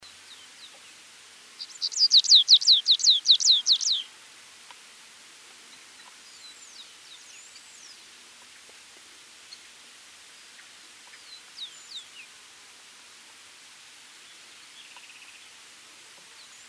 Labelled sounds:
Stripe-tailed Yellow Finch (Sicalis citrina)
- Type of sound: song
- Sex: male
- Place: Parque Nacional da Serra do Cipó, Minas Gerais State, Brazil
- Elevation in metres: 800
- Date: 1999-12-16 09:35
- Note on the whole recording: rocky cerrado